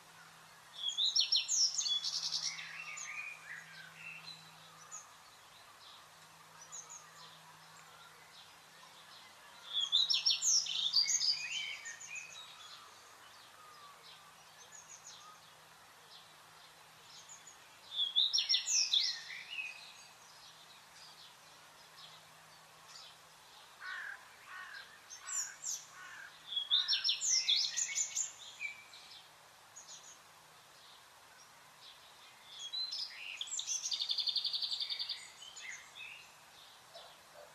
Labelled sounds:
Common Redstart (Phoenicurus phoenicurus)
- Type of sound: song